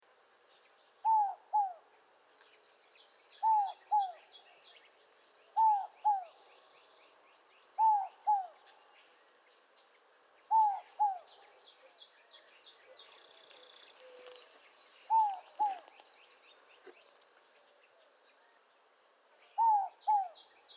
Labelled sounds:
Inca Dove (Columbina inca)
- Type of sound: song
- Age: adult
- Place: Portal, Arizona, United States
- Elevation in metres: 1400
- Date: 2020-04-25 07:34
- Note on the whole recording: singing from a sycamore in the "Big Thicket," away from habitation by several hundred meters